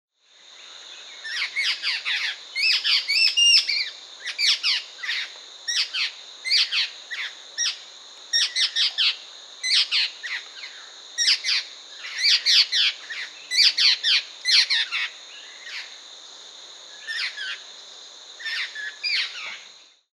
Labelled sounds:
Orange-billed Babbler (Argya rufescens)
- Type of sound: call
- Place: Kudawa area, Sri Lanka
- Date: 2016-03-31 8:00